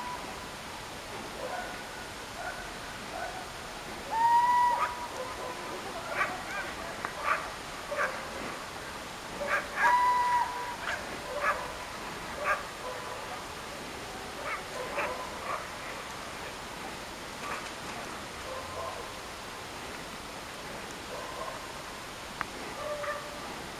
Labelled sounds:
Little Owl (Athene noctua)
- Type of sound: song